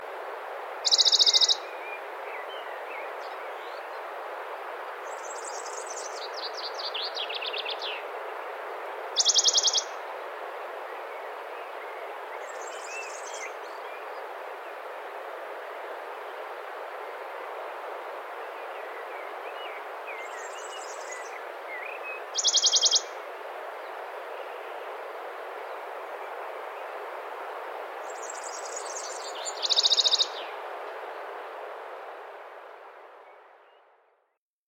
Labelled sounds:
Western Bonelli's Warbler (Phylloscopus bonelli)
- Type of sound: song
- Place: Leuk, Leuk, Valais, Switzerland
- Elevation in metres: 600
- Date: 2017-06-03 08:15